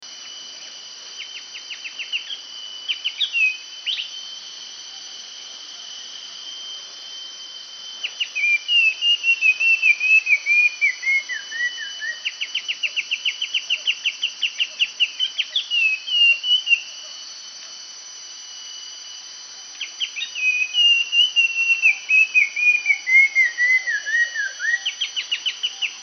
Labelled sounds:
Rufous-crowned Babbler (Malacopteron magnum)
- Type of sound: song
- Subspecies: magnum
- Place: Way Kambas NP, Lampung, Sumatra, Indonesia
- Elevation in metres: 30
- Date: 2016-07-12 09:56
- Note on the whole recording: Same as XC409200